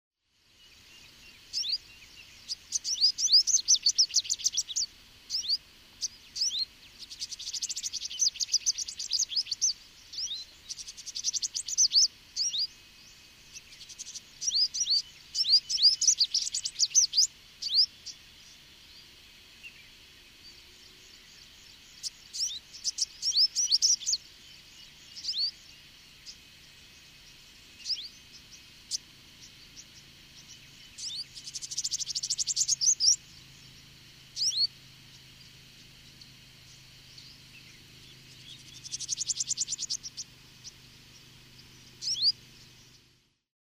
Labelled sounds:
Purple Sunbird (Cinnyris asiaticus)
- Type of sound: call, song
- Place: Muscat, Muscat Governorate, Oman
- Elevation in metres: 40
- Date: 2023-02-01 08:00